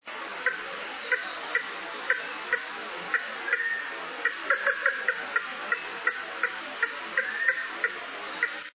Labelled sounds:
Andean Motmot (Momotus aequatorialis)
- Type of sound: alarm call
- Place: Estación Biológica de Tunquini, Nor Yungas, Departamento de La Paz, Bolivia
- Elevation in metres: 1400
- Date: 2004-10-29 10:00
- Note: The motmot was found several times around a hole on a steep slope along a path. It was possibly used as a nest or roosting site. I presume the call is an alarm call